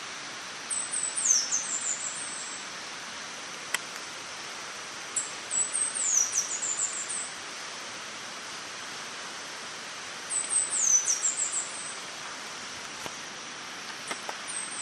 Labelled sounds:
Orange-billed Sparrow (Arremon aurantiirostris)
- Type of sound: song